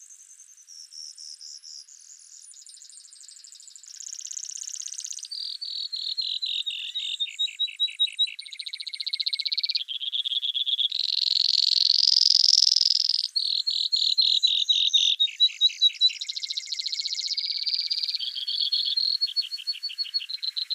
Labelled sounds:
Brewer's Sparrow (Spizella breweri)
- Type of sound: song